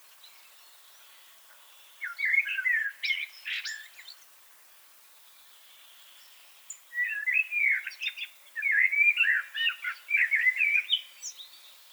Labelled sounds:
Common Blackbird (Turdus merula)
- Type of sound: song